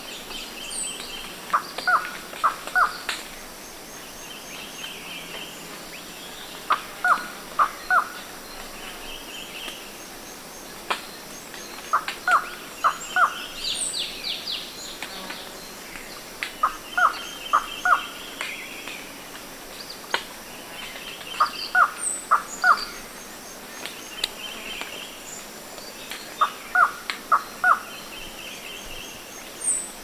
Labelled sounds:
Manu Antbird (Cercomacra manu)
- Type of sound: song